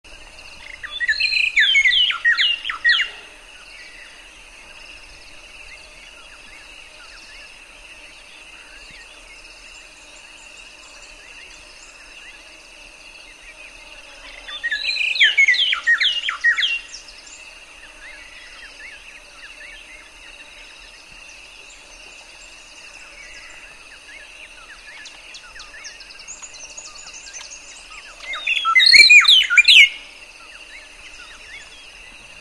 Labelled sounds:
White-browed Robin-Chat (Cossypha heuglini)
- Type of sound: duet, song
- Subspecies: heuglini
- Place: Lake Mburo National Park, Uganda
- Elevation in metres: 1330
- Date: 2015-09-11 06:33